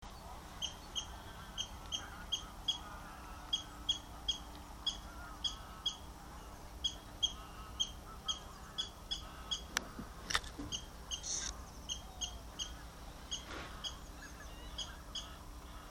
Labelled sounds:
Water Rail (Rallus aquaticus)
- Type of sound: call
- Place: Ostprignitz-Ruppin (near Fehrbellin), Brandenburg, Germany
- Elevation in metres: 30
- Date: 2017-09-22 10:00